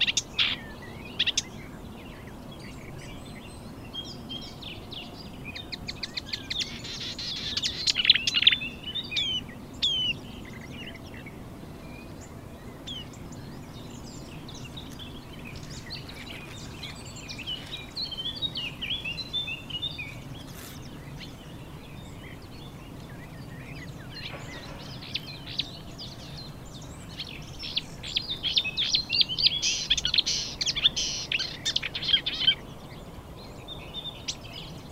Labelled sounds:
Marsh Warbler (Acrocephalus palustris)
- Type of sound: song